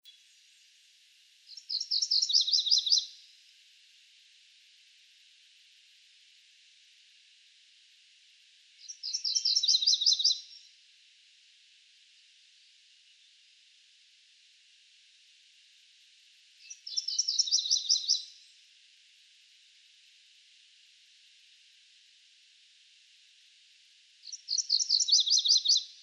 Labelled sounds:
MacGillivray's Warbler (Geothlypis tolmiei)
- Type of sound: song
- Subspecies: monticola
- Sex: male
- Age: adult
- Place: Thomas Canyon Campground, Elko County, Nevada, United States
- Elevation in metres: 2200
- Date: 2018-06-12 06:50
- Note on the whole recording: singing from a song perch 4m up on a willow, the first time I have had this bird on such a perch, normally moving steadily through the undergrowth; same bird that I have recorded a half dozen times before 10-12 June; sun now hitting the valley floor